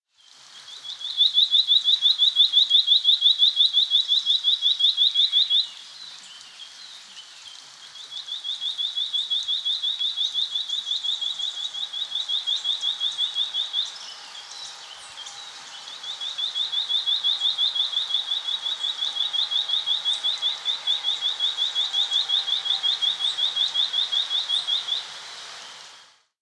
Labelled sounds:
Olivaceous Greenlet (Hylophilus olivaceus)
- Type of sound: song
- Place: Abra Patricia road, San Martín, Peru
- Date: 2007-12-31 09:00
- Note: ID certainty 100%. (Archiv. tape 524 side A track 8 seq. A)